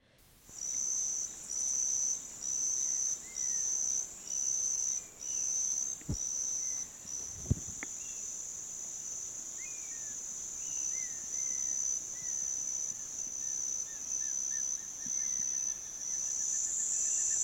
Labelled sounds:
Barred Hawk (Morphnarchus princeps)
- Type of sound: song
- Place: Risaralda, Alto de Pisones, Bosque, Colombia
- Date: 1992-06-01